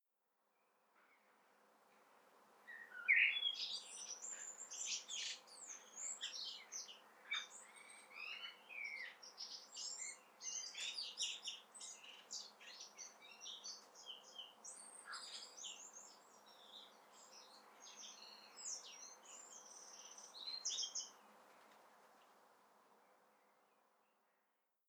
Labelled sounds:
Common Blackbird (Turdus merula)
- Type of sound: flight call, song
- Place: Arnhem, Arnhem, Gelderland, Netherlands
- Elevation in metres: 40
- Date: 2017-03-03 09:07